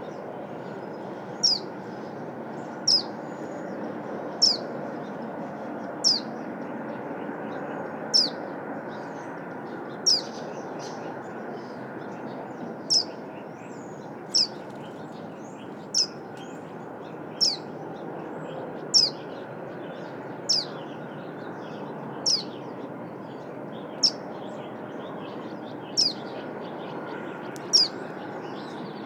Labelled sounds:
Verdin (Auriparus flaviceps)
- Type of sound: call